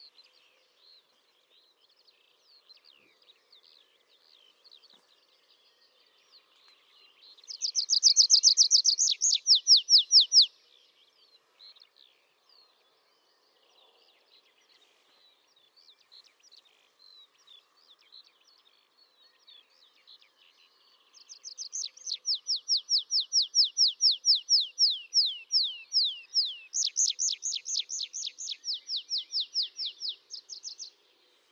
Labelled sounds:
Tree Pipit (Anthus trivialis)
- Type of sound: song